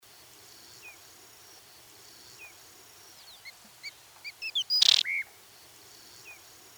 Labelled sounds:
Bearded Tachuri (Polystictus pectoralis)
- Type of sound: song
- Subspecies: pectoralis
- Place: Itirapina, SP, Brazil
- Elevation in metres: 750
- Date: 2002-12-20 08:06
- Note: Grassland with scattered bushes. Another display flight by the bird in XC81967